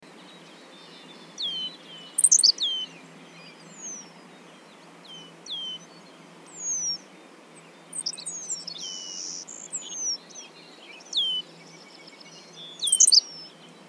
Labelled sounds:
Henslow's Sparrow (Centronyx henslowii)
- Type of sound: song
- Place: Poplar Creek Forest Preserve, Cook County, Illinois, United States
- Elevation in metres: 240
- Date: 2017-06-24 06:48